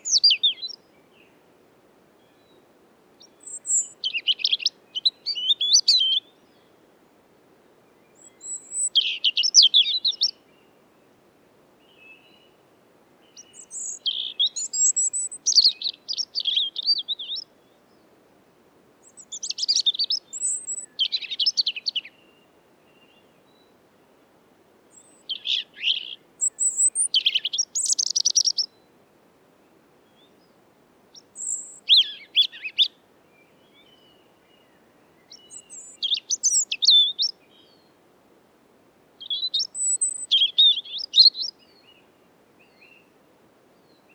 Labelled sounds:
European Robin (Erithacus rubecula)
- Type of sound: song